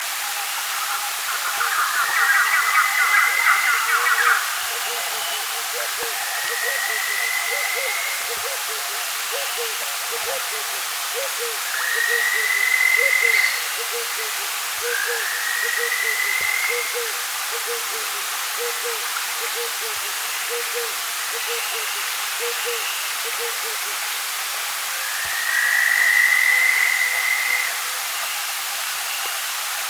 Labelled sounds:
Spotted Honeyguide (Indicator maculatus)
- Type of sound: call, song
- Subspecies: maculatus
- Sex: female, male
- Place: Bouna, Savanes, Ivory Coast
- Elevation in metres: 200
- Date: 2018-01-26 07:30
- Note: same occasion as XC403261. I am just putting my other recordings of this sound on, seen that there haven't been any other ones of this species on XC yet. In this recording, the last one of the 5 repetitions of the strophe is clearly given as a duet